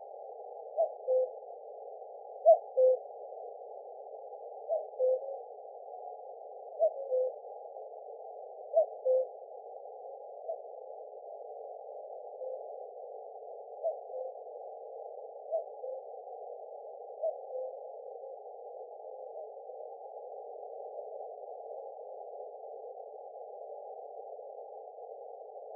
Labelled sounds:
Common Cuckoo (Cuculus canorus)
- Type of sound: song